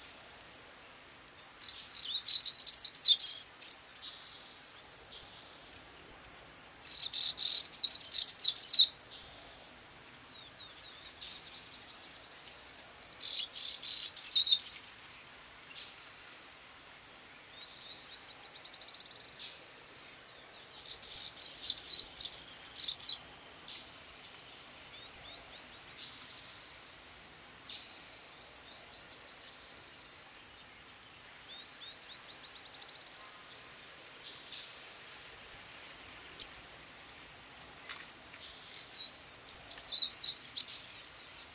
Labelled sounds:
Townsend's Warbler (Setophaga townsendi)